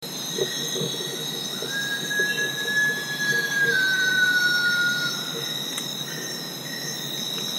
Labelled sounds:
White-winged Potoo (Nyctibius leucopterus)
- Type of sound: song
- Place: RPPN Estação Veracel, Porto Seguro, Bahia, Brazil
- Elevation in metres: 90
- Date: 2015-08-25 19:00
- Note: FCF01488 - Fonoteca Casa da Floresta